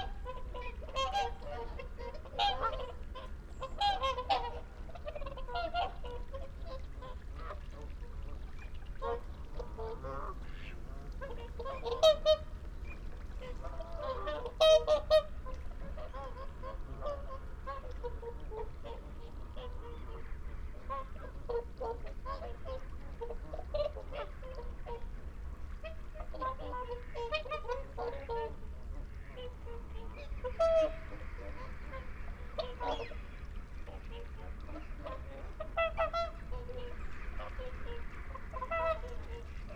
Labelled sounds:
Whooper Swan (Cygnus cygnus)